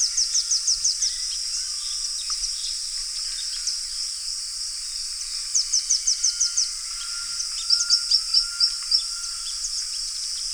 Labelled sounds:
Inambari Gnatcatcher (Polioptila attenboroughi)